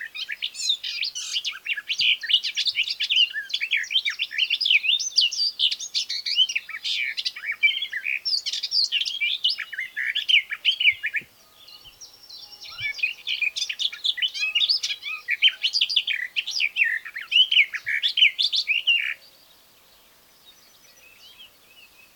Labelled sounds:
Garden Warbler (Sylvia borin)
- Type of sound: song